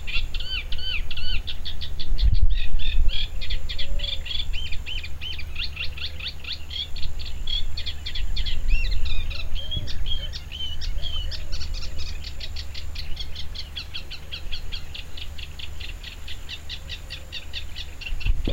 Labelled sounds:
Eurasian Reed Warbler (Acrocephalus scirpaceus)
- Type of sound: song